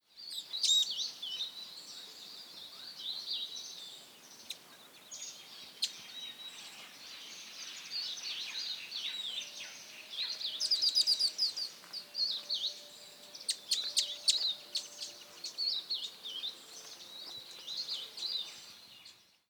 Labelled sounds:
Reunion Grey White-eye (Zosterops borbonicus)
- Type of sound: call
- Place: Route Forestière 11 des Makes, Saint-Louis, France
- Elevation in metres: 1300
- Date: 2017-10-08 18:35
- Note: Some hard calls reminding Z. olivaceus. HIgh-pass filtered (1000Hz, 6dB)